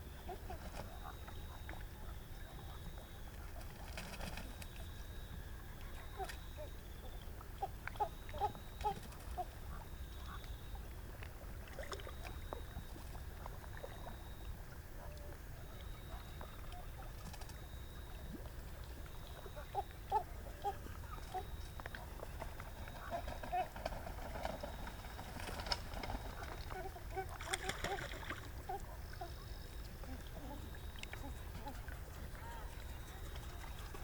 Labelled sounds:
Black-faced Cormorant (Phalacrocorax fuscescens)
- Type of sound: call